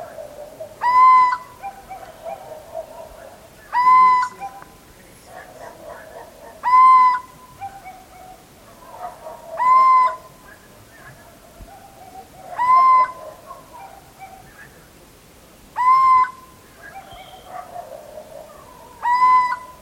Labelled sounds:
Little Owl (Athene noctua)